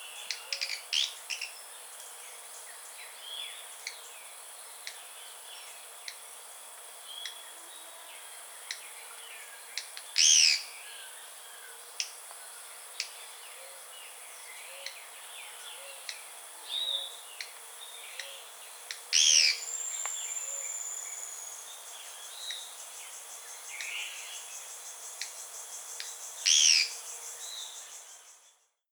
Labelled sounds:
Pale-eyed Pygmy Tyrant (Atalotriccus pilaris)